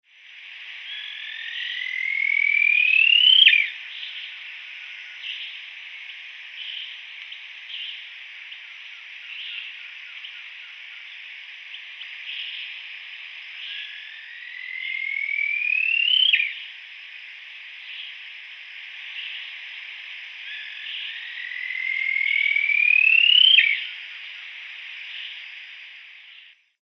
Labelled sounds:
Russet-winged Spadebill (Platyrinchus leucoryphus)
- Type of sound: song
- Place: Ocampos, San Rafael, Itapua, Paraguay
- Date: 2001-10-20